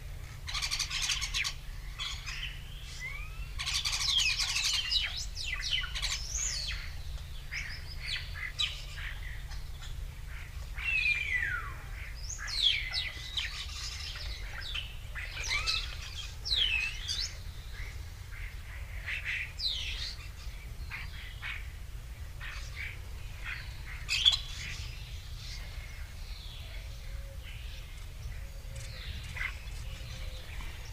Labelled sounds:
Spotless Starling (Sturnus unicolor)